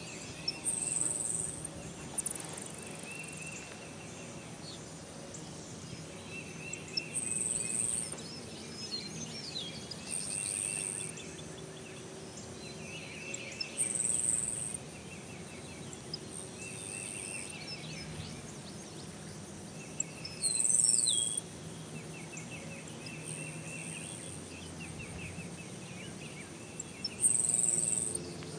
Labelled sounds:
Grasshopper Sparrow (Ammodramus savannarum)
- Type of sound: song